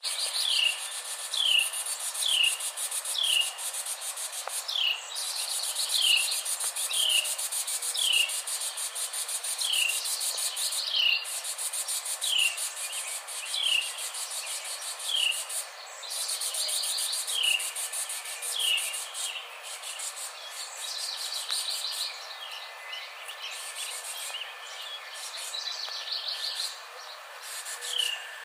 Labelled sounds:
Carolina Wren (Thryothorus ludovicianus)
- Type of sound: alarm call
- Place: Dover, Kent County, Delaware, United States
- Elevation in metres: 10
- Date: 2016-06-19 11:00
- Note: Several birds giving alarm calls in a tree. Filtered and amplified